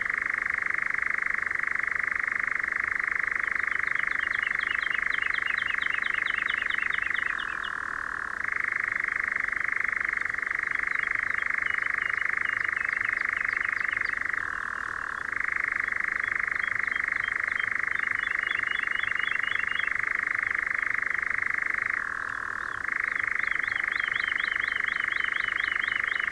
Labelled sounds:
European Nightjar (Caprimulgus europaeus)
- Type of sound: song